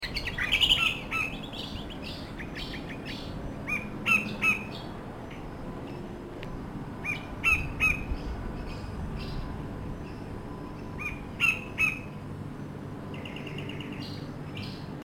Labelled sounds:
Torresian Kingfisher (Todiramphus sordidus)
- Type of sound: song
- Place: Tweed Heads South, New South Wales, Australia
- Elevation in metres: 0
- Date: 2021-01-23 10:00
- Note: A bird calling repeatedly from mangroves